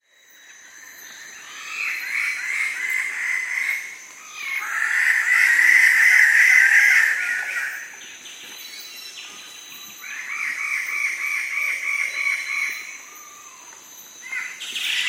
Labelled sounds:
Standardwing (Semioptera wallacii)
- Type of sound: call, song
- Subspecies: halmaherae
- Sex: male
- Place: South Wasile, East Halmahera, North Maluku, Indonesia
- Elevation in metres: 50
- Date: 2014-07-20 06:30
- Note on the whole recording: Leck of 12 males. 2 females observed